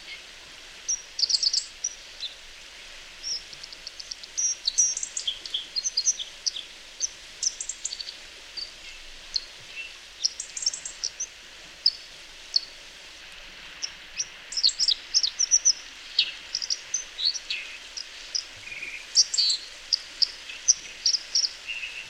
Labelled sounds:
White-throated Dipper (Cinclus cinclus)
- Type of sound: song